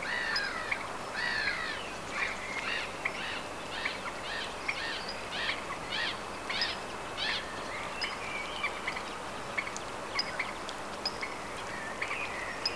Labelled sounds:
Common Moorhen (Gallinula chloropus)
- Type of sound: alarm call